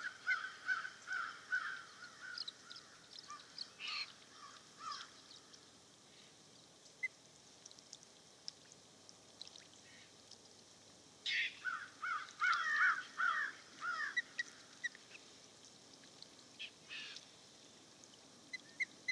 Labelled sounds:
Clapper Rail (Rallus crepitans)